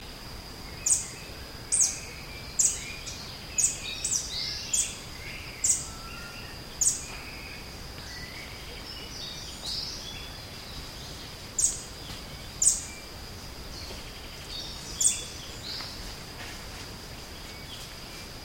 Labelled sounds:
Violet Sabrewing (Campylopterus hemileucurus)
- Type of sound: call
- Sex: male
- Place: Apaneca, Ahuachapán, Parche de Bosque Las Isabellas, El Salvador
- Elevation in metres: 1146
- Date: 2013-05-24 01:00
- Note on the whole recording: The hummingbird was perched while calling